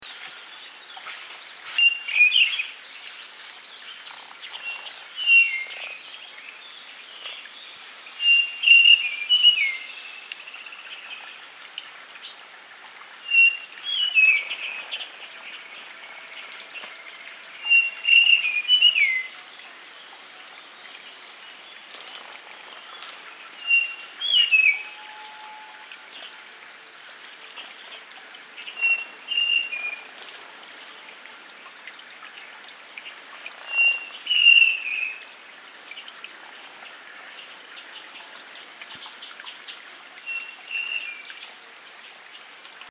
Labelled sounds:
Olive-flanked Ground Robin (Cossypha anomala)
- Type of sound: song
- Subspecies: grotei
- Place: Kilosa, Morogoro Region, Tanzania
- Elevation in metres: 1900
- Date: 2017-10-14 15:42